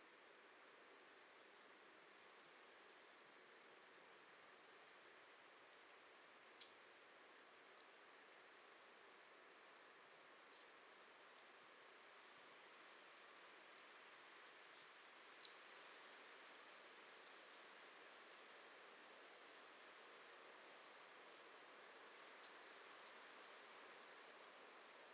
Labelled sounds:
Hazel Grouse (Tetrastes bonasia)
- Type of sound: song